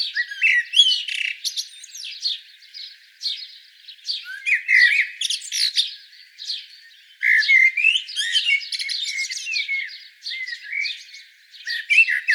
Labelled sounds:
Common Blackbird (Turdus merula)
- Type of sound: song